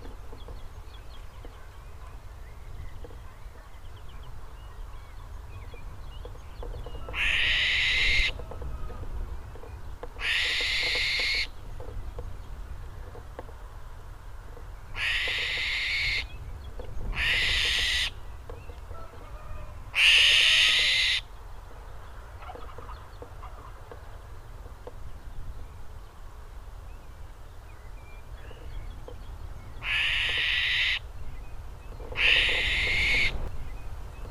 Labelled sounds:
Black-winged Kite (Elanus caeruleus)